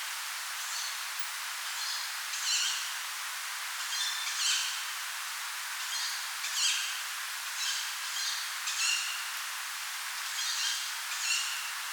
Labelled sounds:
Tawny Owl (Strix aluco)
- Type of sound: begging call
- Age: juvenile
- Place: gmina Turawa (near Zawada), Opole Voivodeship, Poland
- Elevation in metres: 170
- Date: 2023-06-07 22:00